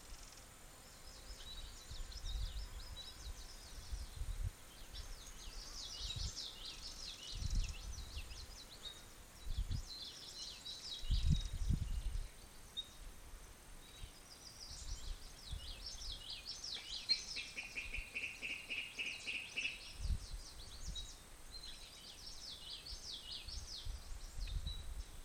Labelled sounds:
Virginia Rail (Rallus limicola)
- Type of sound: call